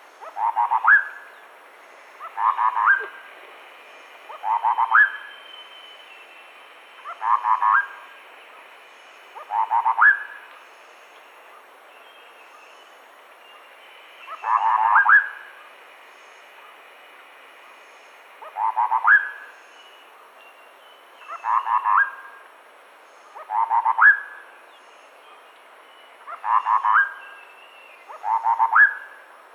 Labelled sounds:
White-browed Scimitar Babbler (Pomatorhinus schisticeps)